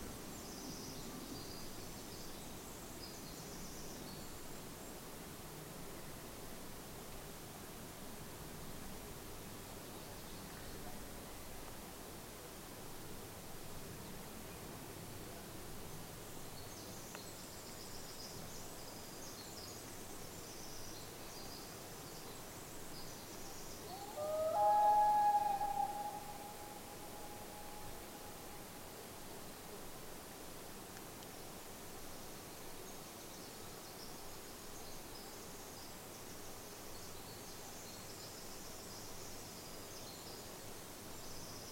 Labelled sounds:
Common Loon (Gavia immer)
- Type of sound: call